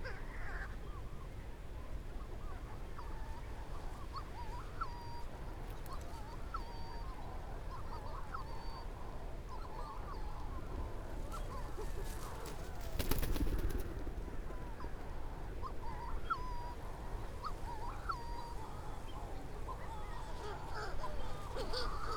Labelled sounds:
Manx Shearwater (Puffinus puffinus)